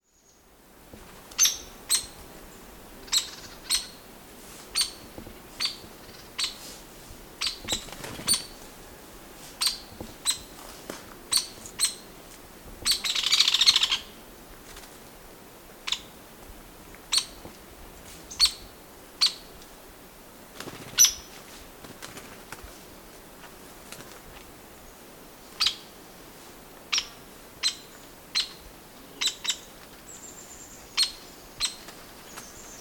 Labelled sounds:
Hairy Woodpecker (Leuconotopicus villosus)
- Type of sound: call
- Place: Reynolds Creek, Sierra Ancha, Gila County, Arizona, United States
- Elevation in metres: 1600
- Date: 2022-07-17 10:30
- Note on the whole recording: Interaction calls between and adult male and another individual that may have been a juvenile or an adult female